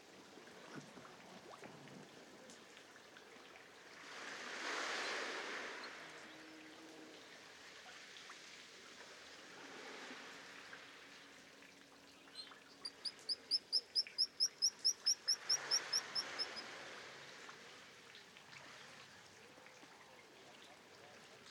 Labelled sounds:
Black Guillemot (Cepphus grylle)